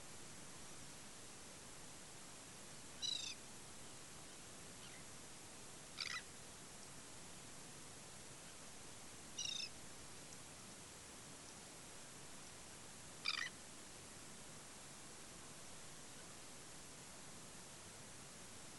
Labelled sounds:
Sandwich Tern (Thalasseus sandvicensis)
- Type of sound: nocturnal flight call
- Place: Ballycotton, County Cork, Ireland
- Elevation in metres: 0
- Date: 2022-07-26 02:00